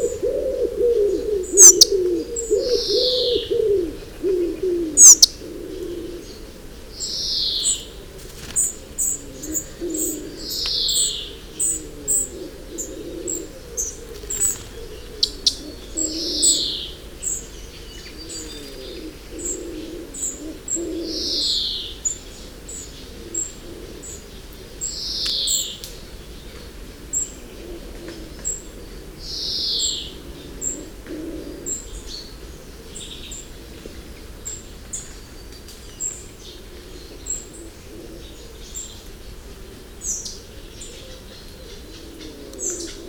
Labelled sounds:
Spotted Flycatcher (Muscicapa striata)